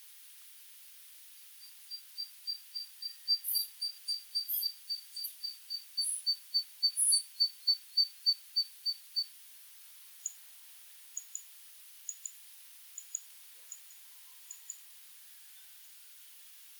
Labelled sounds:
Zitting Cisticola (Cisticola juncidis)
- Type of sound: song
- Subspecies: tinnabulans
- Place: Ban Poung, Luang Namtha, Laos
- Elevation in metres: 550
- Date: 2022-09-04 11:30
- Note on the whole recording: First the introductory notes regulary heard in this area (Luang Namtha valley - unlike in Vientiane), then zitting song in flight (from 0:35)